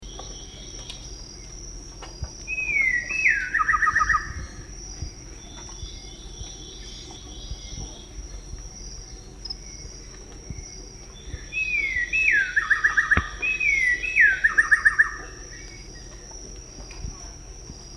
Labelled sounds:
Coraya Wren (Pheugopedius coraya)
- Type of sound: song
- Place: Fazenda Fartura, Municipio de Santana do Araguaia, Pará, Brazil
- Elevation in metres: 210
- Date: 2008-05-11 06:04
- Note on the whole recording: duet problably, terra firme forest